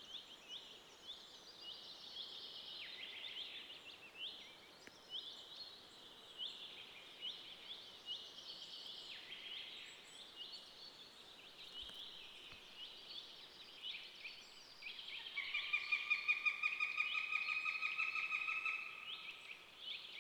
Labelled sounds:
Northern Goshawk (Accipiter gentilis)
- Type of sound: call